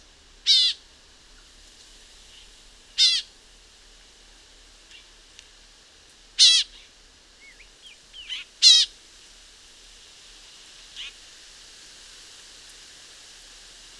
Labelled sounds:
Grey Catbird (Dumetella carolinensis)
- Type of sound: alarm call
- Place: Chemuyil predio el venado Tulum, Quintana Roo, Mexico
- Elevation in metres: 10
- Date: 2018-12-07 10:00
- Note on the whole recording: wildtronics mono amplified wind, response of Owling